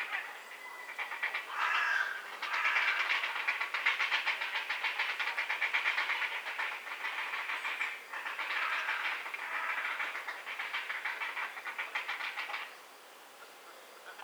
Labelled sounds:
Grey Heron (Ardea cinerea)
- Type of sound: begging call